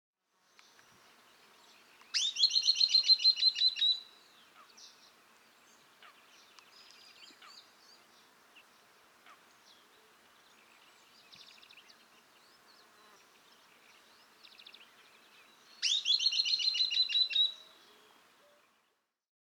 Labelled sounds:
Southern Beardless Tyrannulet (Camptostoma obsoletum)
- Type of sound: song
- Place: Potreros de Yala, Jujuy, Argentina
- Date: 2013-10-19 09:00